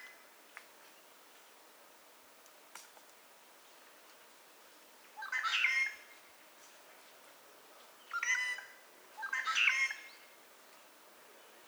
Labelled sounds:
Grey Treepie (Dendrocitta formosae)
- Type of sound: call